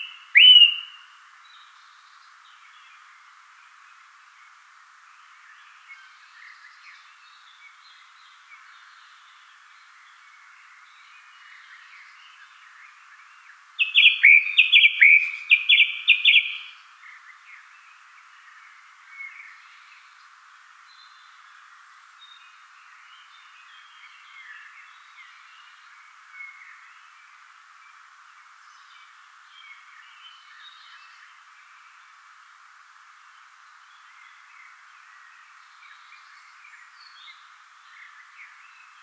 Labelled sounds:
Song Thrush (Turdus philomelos)
- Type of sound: song